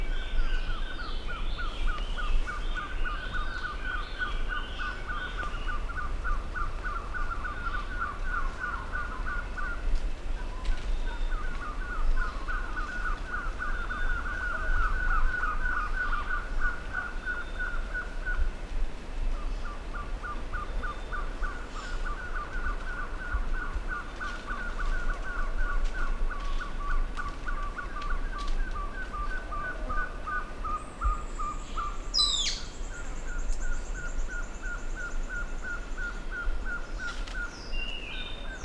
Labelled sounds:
Gartered Trogon (Trogon caligatus)
- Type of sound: call
- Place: Cayo; Moonracer Farm, Belize
- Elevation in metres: 295
- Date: 2016-05-12 13:30
- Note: Interior montane forest. Multiple birds in a group. Field Number: BZ2016 JRS 082